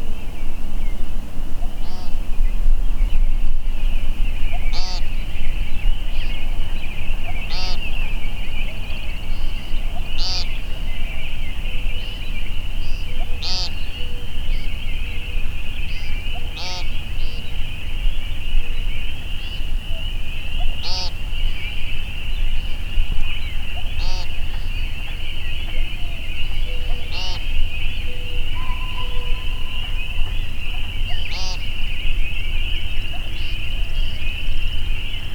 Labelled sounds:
American Woodcock (Scolopax minor)